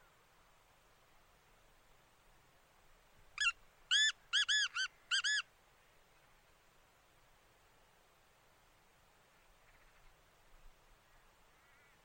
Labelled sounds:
Black Francolin (Francolinus francolinus)